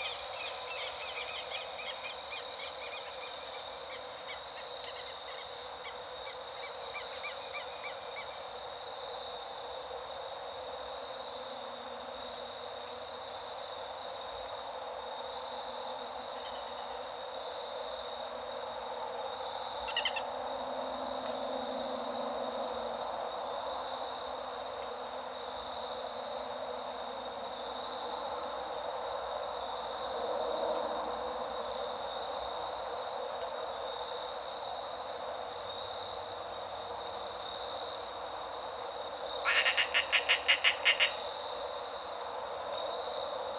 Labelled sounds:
Snail Kite (Rostrhamus sociabilis)
- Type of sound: call